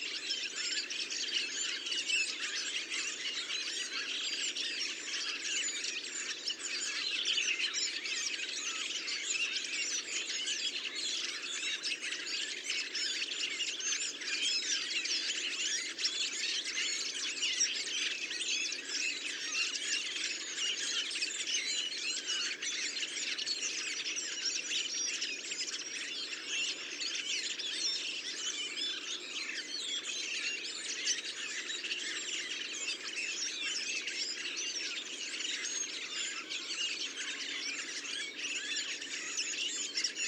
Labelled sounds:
Redwing (Turdus iliacus)
- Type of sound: song